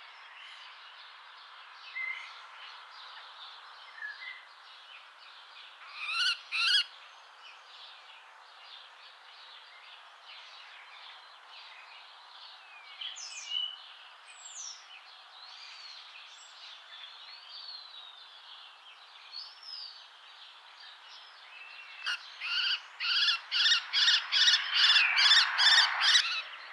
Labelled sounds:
Common Kestrel (Falco tinnunculus)